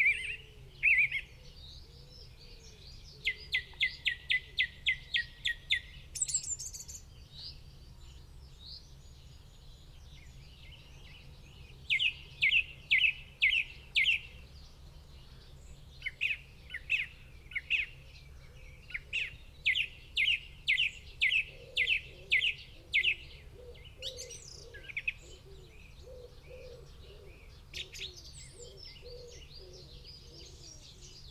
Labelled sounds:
Song Thrush (Turdus philomelos)
- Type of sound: song